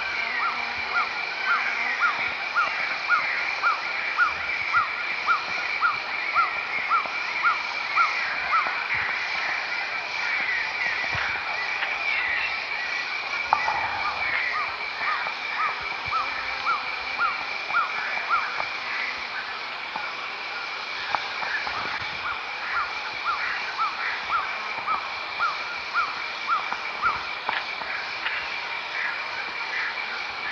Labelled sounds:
Amazonian Trogon (Trogon ramonianus)
- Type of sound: song